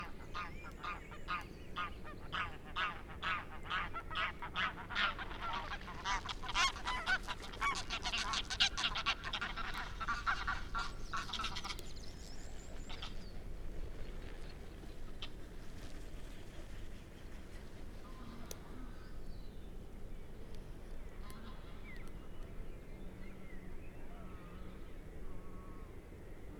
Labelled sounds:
Greylag Goose (Anser anser)
- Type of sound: call, flight call
- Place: Dervaig, Argyll and Bute, United Kingdom
- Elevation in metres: 0
- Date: 2015-04-12 05:49
- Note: Greylag call ... not filtered ... parabolic ... birds taking to the air